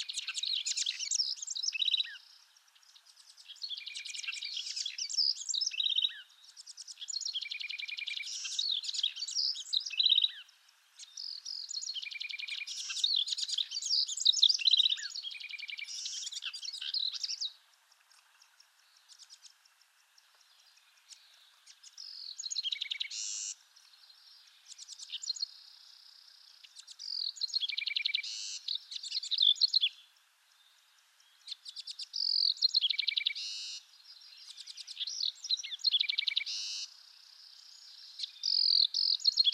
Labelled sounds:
House Wren (Troglodytes aedon)